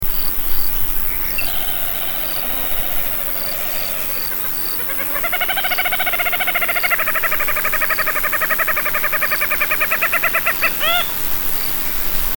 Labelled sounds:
Little Grebe (Tachybaptus ruficollis)
- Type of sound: call
- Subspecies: capensis
- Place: Topar lakes, Topar, Almaty Province, Kazakhstan
- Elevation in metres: 358
- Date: 2008-06-19